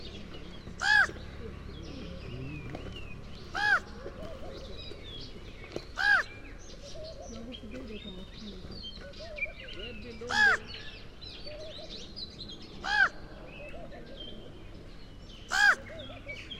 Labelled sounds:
Fan-tailed Raven (Corvus rhipidurus)
- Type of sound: call
- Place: West Lake Baringo. Bartum (near Upper Kaptelit), Kabartonjo, Baringo County, Kenya
- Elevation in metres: 1200
- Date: 2022-11-13 16:00